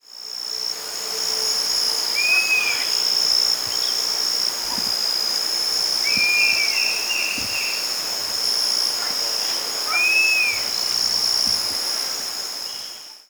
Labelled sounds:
Dusky-capped Flycatcher (Myiarchus tuberculifer)
- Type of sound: call
- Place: Kourou, piste de la Montagne Plomb, French Guiana
- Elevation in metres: 10
- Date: 2020-07-16 09:00